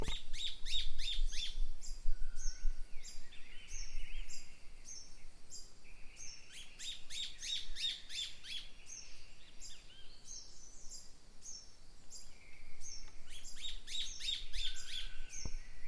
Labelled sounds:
Orange-eyed Thornbird (Phacellodomus erythrophthalmus)
- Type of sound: call
- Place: PETP Jacarandá, Teresópolis, State of Rio de Janeiro, Brazil
- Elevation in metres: 1100
- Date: 2016-10-30 10:30